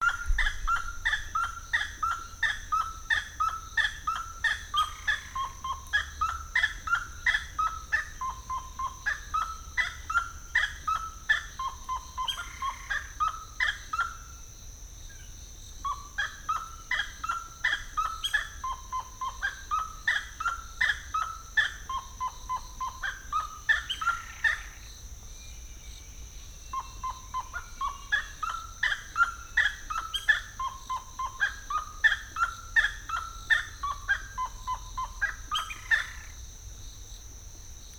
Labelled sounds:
Grey-cowled Wood Rail (Aramides cajaneus)
- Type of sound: song
- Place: Las Lajas, Chiriqui, Panama
- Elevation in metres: 20
- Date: 2017-05-02 07:12